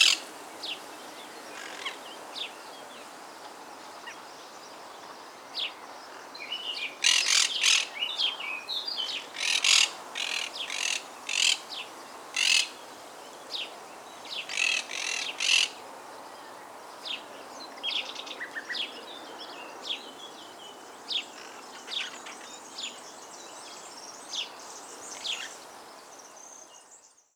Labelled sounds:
Monk Parakeet (Myiopsitta monachus)
- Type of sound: call